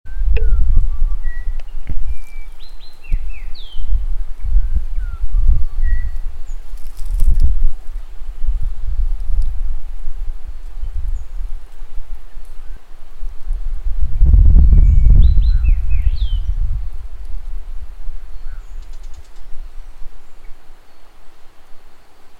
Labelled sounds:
Antioquia Wren (Thryophilus sernai)
- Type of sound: song
- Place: Km 3 via Bolombolo - Concordia, Cauca Valley, Antioquia, Colombia
- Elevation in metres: 650
- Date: 2017-02-14 07:00